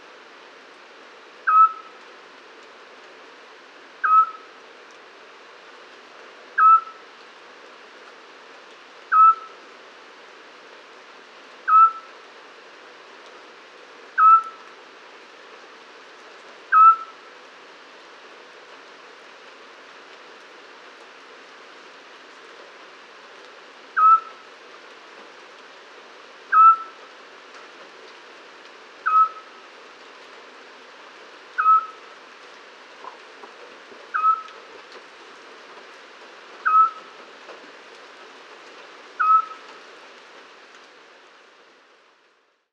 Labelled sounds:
Eurasian Scops Owl (Otus scops)
- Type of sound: song